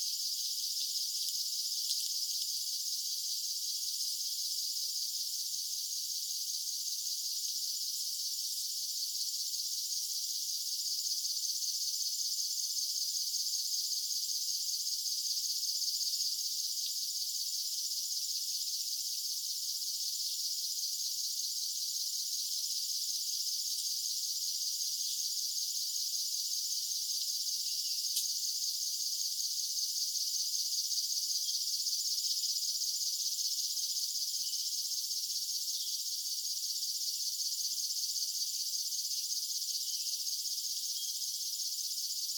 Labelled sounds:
River Warbler (Locustella fluviatilis)
- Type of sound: song